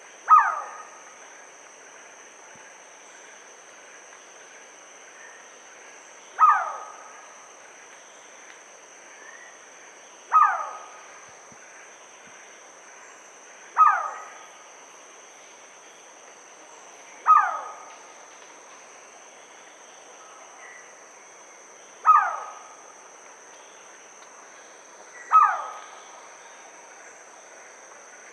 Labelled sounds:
Malayan Banded Pitta (Hydrornis irena)
- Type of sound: call